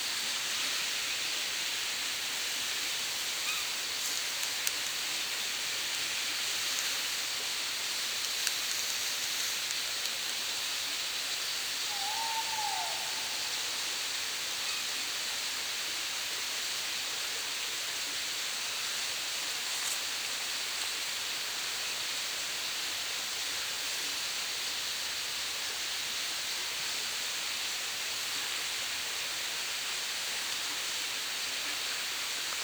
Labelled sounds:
Tawny Owl (Strix aluco)
- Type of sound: song